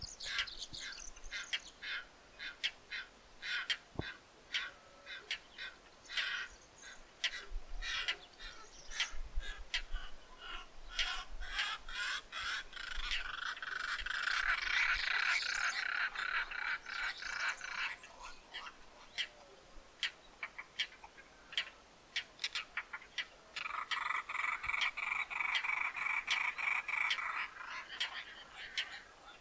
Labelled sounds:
European Roller (Coracias garrulus)
- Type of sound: call
- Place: Llanos de Cáceres, Cáceres, Extremadura, Spain
- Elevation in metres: 420
- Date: 2020-07-11 08:30